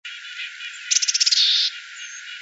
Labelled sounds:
Mexican Chickadee (Poecile sclateri)
- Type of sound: call
- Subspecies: eidos
- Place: Rustler Park, Chiricahua Mtns, Arizona, United States
- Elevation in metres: 2590
- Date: 1992-06-06